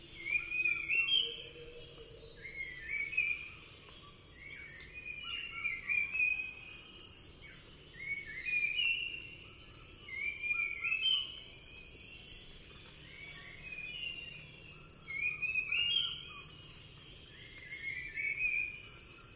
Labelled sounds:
Sulawesi Babbler (Pellorneum celebense)
- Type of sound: song
- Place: Toraut, Sulawesi, Indonesia
- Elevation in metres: 240
- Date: 2017-08-02 08:00